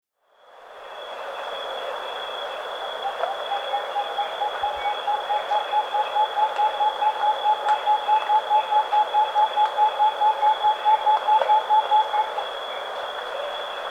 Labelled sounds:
Rufescent Screech Owl (Megascops ingens)
- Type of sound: song
- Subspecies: colombianus
- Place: Santuario Otun-Quimbaya, Pereira, Tolima, Colombia
- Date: 2011-02-10 20:00